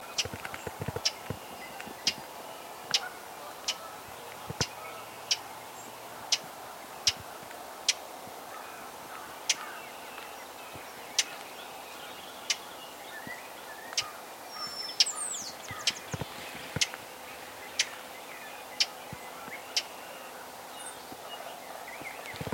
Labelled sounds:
Red Fox Sparrow (Passerella iliaca)
- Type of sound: call
- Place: Peterborough, Peterborough County, Ontario, Canada
- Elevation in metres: 220
- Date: 2016-04-30 07:00
- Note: Calling from cedar hedge. Think it is Fox Sparrow but should double check because Brown Thrasher was also in this hedge and they have a similar call